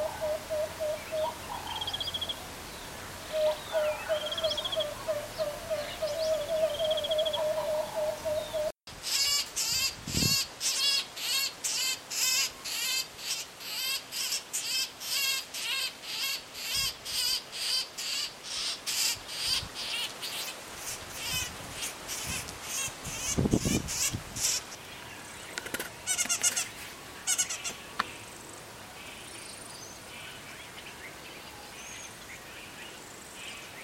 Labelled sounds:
Acacia Pied Barbet (Tricholaema leucomelas)